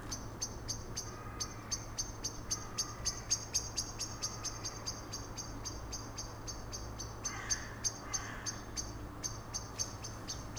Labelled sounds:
Common Blackbird (Turdus merula)
- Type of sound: alarm call